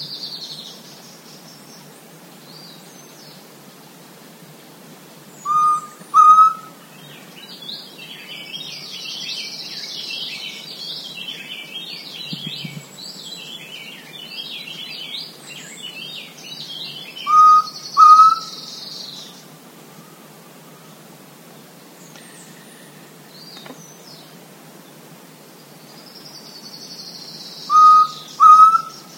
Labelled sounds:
White-throated Antpitta (Grallaria albigula)
- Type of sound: song